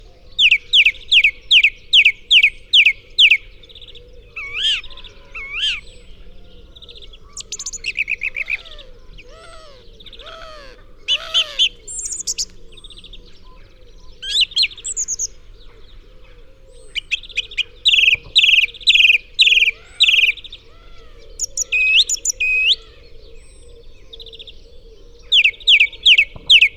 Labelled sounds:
Song Thrush (Turdus philomelos)
- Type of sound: song
- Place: Ryedale District (near Helperthorpe), North Yorkshire, England, United Kingdom
- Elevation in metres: 80
- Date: 2009-03-21 06:08